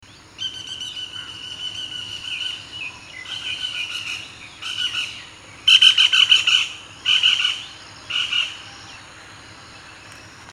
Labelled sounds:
Red-backed Flameback (Dinopium psarodes)
- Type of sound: call
- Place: Tissamaharama, Hambantota, Southern Province, Sri Lanka
- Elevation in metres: 30
- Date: 2014-04-03 07:30
- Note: natural vocalization; calls from a male bird that flew in to land on the side of a tall palm tree in an open palm plantation